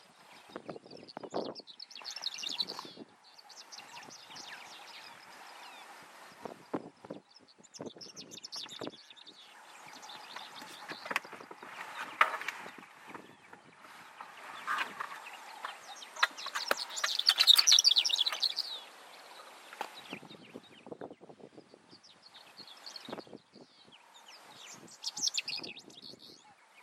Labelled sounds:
Fawn-colored Lark (Calendulauda africanoides)
- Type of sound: call
- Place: Tutume, Central District, Botswana
- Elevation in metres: 950
- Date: 2016-12-10 07:30
- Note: Bird seen and heard calling from the top of a Mopane tree in summer